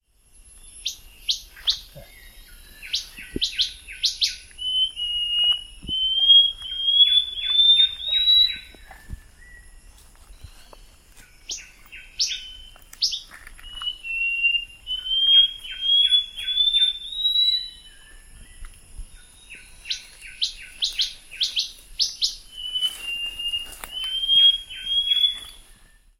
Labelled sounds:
Scaly-crowned Babbler (Malacopteron cinereum)
- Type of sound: song
- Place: Krung Ching, Nopphitam District, Nakhon Si Thammarat, Thailand
- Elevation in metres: 170
- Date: 2014-05-09 08:00